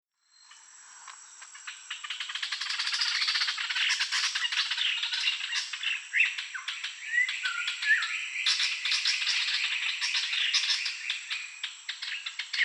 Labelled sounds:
Black-cheeked Ant Tanager (Habia atrimaxillaris)
- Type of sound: call
- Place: Esquinas lodge, Piedras Blancas NP, Puntarenas, Costa Rica
- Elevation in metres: 100
- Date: 2010-03-20 07:40